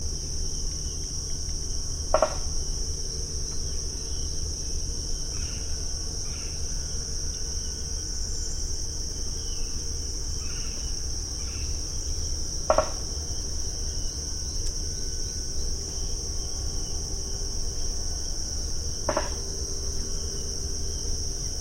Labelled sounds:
Pale-billed Woodpecker (Campephilus guatemalensis)
- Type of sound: drumming
- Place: Minatitlán, Minatitlán, Veracruz, Mexico
- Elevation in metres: 0
- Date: 2015-07-02 07:00
- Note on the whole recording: wiltronics